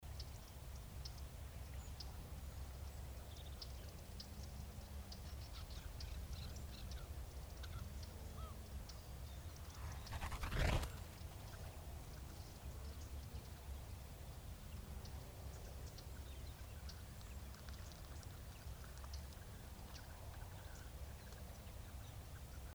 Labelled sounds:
Red-legged Partridge (Alectoris rufa)
- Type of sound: flight call
- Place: La Janda (near Medina-Sidonia), Cádiz, Andalucía, Spain
- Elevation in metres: 260
- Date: 2017-12-18